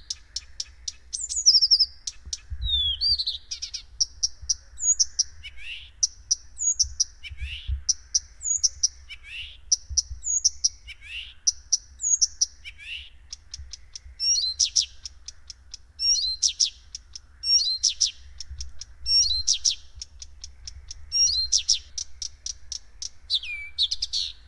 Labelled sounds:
Blyth's Reed Warbler (Acrocephalus dumetorum)